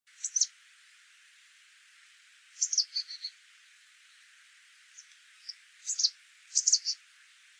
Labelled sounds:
Marsh Tit (Poecile palustris)
- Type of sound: call
- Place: Lage Vuursche, Baarn, Utrecht, Netherlands
- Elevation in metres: 10
- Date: 2013-07-17 13:41